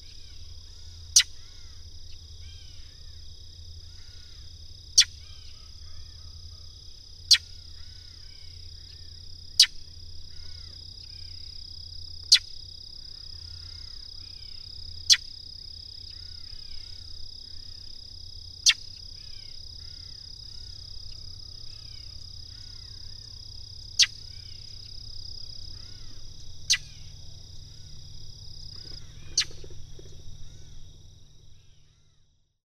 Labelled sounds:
Northern Mockingbird (Mimus polyglottos)
- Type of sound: call